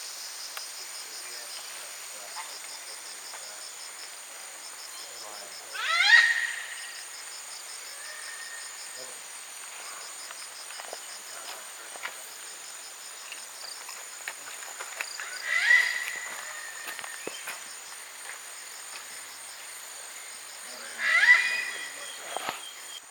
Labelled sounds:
Halmahera Paradise-crow (Lycocorax pyrrhopterus)
- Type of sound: call
- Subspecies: pyrrhopterus
- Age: adult
- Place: Jailolo Selatan, West Halmahera Regency, North Maluku, Indonesia
- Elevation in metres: 100
- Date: 2022-09-17 14:30
- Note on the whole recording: Calls from single individual in dense forest